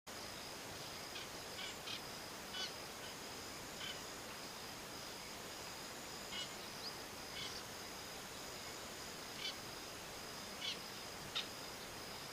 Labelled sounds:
African Reed Warbler (Acrocephalus baeticatus)
- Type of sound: begging call, call
- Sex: female, male
- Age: juvenile
- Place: brazo del este, sevilla, andalucía, Spain
- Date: 2015-08-01
- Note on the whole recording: Un grupo familiar. Este ecosistema consiste en una serie de arrozales, sus canales de irrigación y algunas zonas esteparias. Sobre todo en los canales hay una gran cantidad de vegetación asociada al agua y gran diversidad de aves palustres